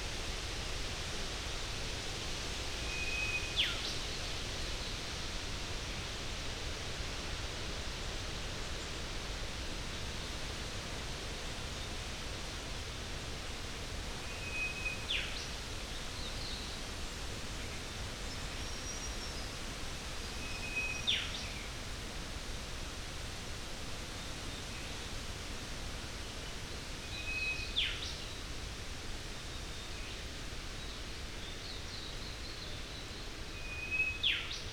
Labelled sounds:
Grey Shrikethrush (Colluricincla harmonica)